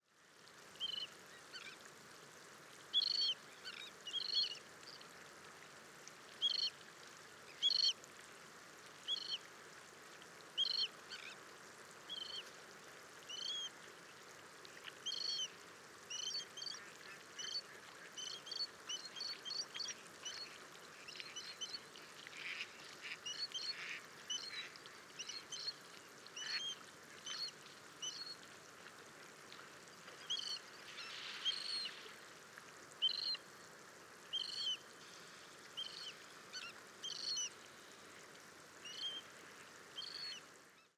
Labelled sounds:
Sandwich Tern (Thalasseus sandvicensis)
- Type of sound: call, flight call
- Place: Baix Ebre (near Deltebre), Tarragona, Catalunya, Spain
- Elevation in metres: 0
- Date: 2021-10-14 13:00